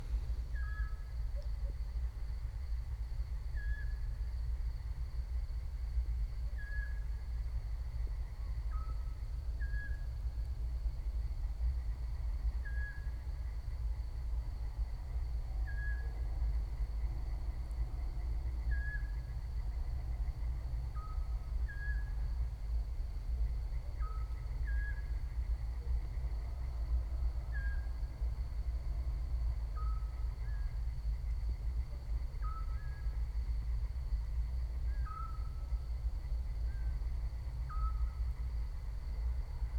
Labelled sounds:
Eurasian Scops Owl (Otus scops)
- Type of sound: duet, song
- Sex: female, male
- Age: adult
- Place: Topôľky, Šipoltovo, Slovakia
- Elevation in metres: 150
- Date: 2020-05-18 23:56